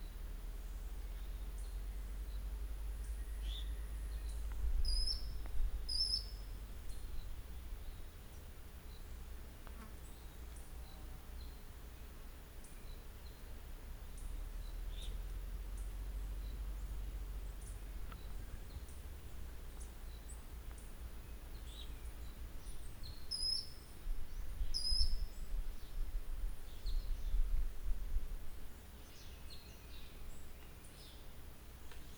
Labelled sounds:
Ochre-lored Flatbill (Tolmomyias flaviventris)
- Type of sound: song